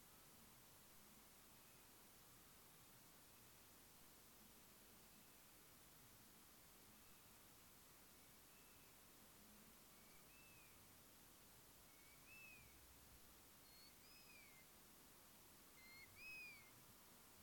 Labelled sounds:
European Golden Plover (Pluvialis apricaria)
- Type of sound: nocturnal flight call